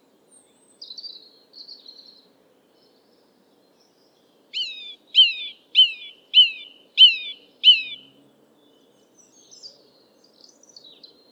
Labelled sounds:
Song Thrush (Turdus philomelos)
- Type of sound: song